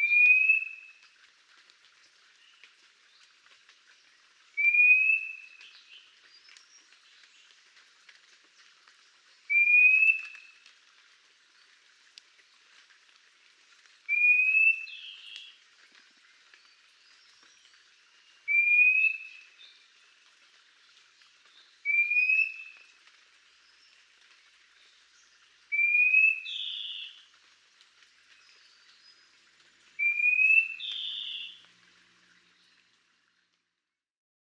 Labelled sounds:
Marbled Wren-Babbler (Turdinus marmoratus)
- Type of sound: song